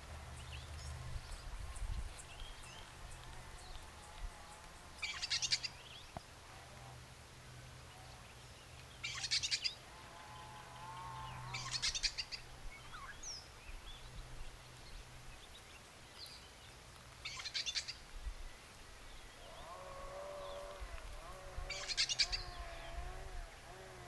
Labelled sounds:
Gurney's Sugarbird (Promerops gurneyi)
- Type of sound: call